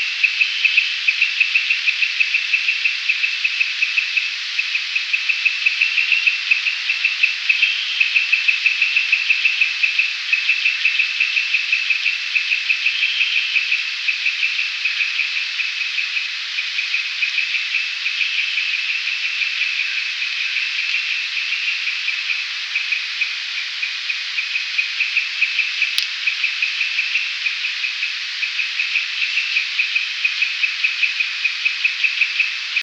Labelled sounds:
Eurasian Nuthatch (Sitta europaea)
- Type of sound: call